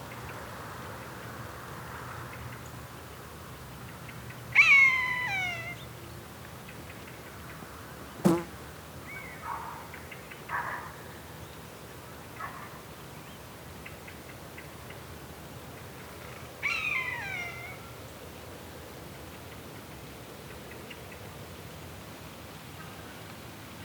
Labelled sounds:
Common Buzzard (Buteo buteo)